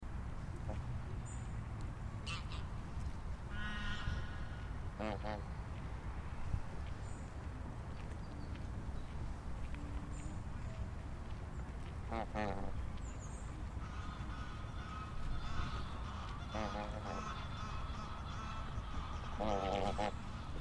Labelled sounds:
Greylag Goose (Anser anser)
- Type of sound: call
- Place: Lyon, Rhône, Auvergne-Rhône-Alpes, France
- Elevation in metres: 170
- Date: 2018-11-04 10:00
- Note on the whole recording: Entrain de se nourrir. Certaines se reposent. Elles sont en colonie au sein d'un parc urbain. J'ai monté la séquence pour éliminer les temps morts